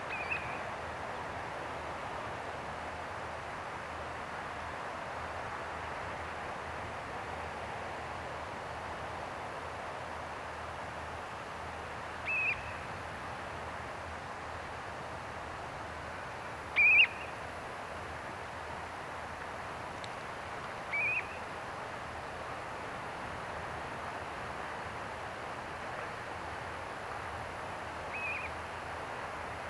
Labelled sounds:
Common Ringed Plover (Charadrius hiaticula)
- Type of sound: flight call, modulated calls, nocturnal flight call
- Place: Ouessant, Finistère, Bretagne, France
- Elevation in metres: 30
- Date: 2020-08-16 01:00